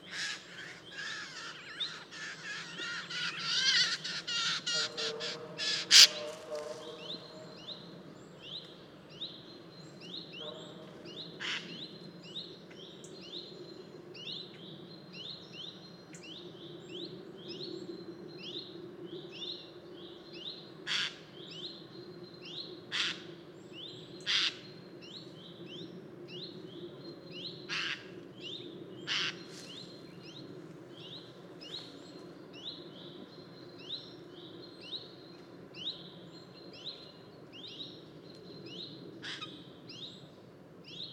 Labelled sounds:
Eurasian Jay (Garrulus glandarius)
- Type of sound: begging call, call
- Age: adult, juvenile
- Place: Forêt Domaniale de Rambouillet (near Gambaiseuil), Yvelines, Île-de-France, France
- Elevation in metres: 170
- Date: 2015-07-09 09:00
- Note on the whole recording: 1 adult feeding 1 juvenile